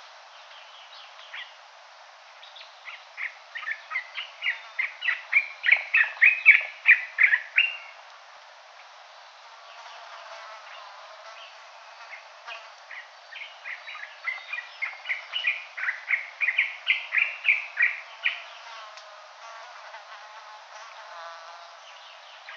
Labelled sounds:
Yellow-whiskered Greenbul (Eurillas latirostris)
- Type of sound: song